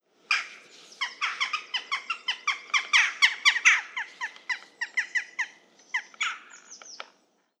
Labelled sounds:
Western Jackdaw (Coloeus monedula)
- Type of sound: call
- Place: Baggböle, Umeå, Västerbottens län, Sweden
- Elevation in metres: 10
- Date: 2022-02-20 08:00